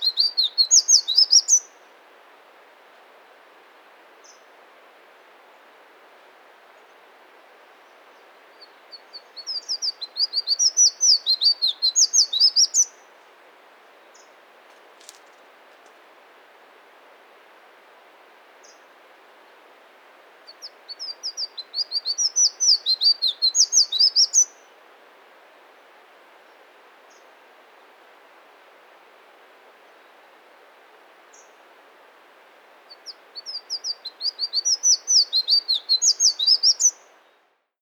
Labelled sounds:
Golden-fronted Whitestart (Myioborus ornatus)
- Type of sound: song